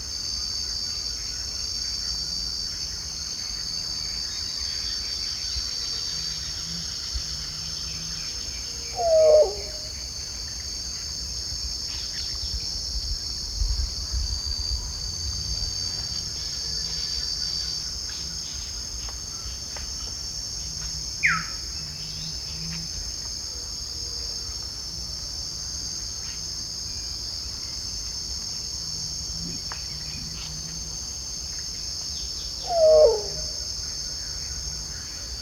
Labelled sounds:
Zigzag Heron (Zebrilus undulatus)
- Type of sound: call